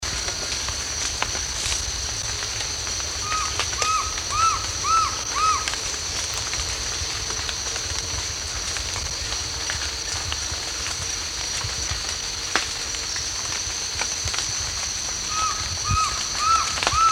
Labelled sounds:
Black-throated Trogon (Trogon rufus)
- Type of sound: song
- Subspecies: sulphureus
- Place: Orellana: 'Maxus' road km 37 (27 km SSE Pompeya), Ecuador
- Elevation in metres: 250
- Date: 1994-07-02 6:25